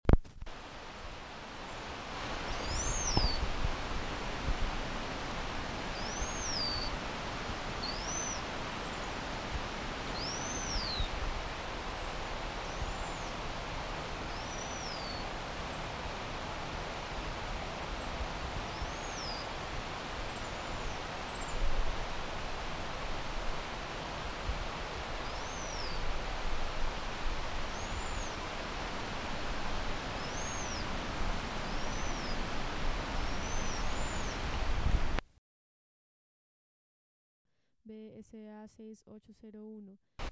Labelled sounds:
Slaty-backed Chat-Tyrant (Ochthoeca cinnamomeiventris)
- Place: Parque Regional Ucumarí, Colombia
- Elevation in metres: 2250
- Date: 2001-07-16